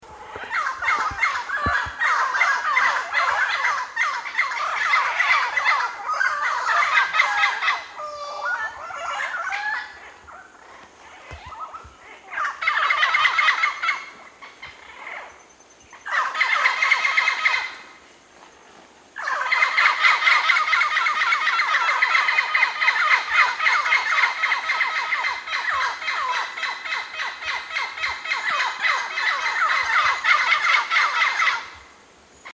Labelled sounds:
Red-browed Amazon (Amazona rhodocorytha)
- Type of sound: alarm call
- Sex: female, male
- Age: adult
- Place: Fazenda Cupido e Refúgio, Linhares, Linhares, Espírito Santo, Brazil
- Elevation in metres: 20
- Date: 2020-11-29 07:00